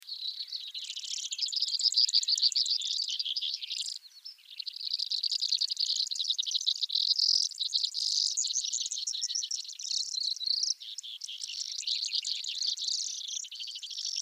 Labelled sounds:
Brewer's Sparrow (Spizella breweri)
- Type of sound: call, song
- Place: San Bernardino National Wildlife Refuge, Cochise County, Arizona, United States
- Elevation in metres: 1100
- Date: 2020-03-31 07:14